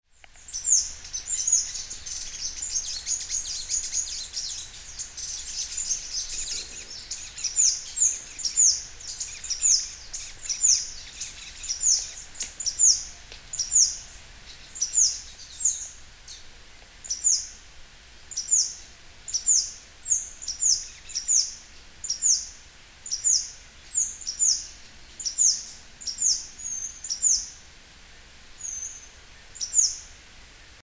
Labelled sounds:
Chestnut-vented Conebill (Conirostrum speciosum)
- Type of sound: call, song
- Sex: female, male
- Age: adult
- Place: Lencois, Remanso Road, Bahia, Brazil
- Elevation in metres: 480
- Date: 2020-08-30 06:00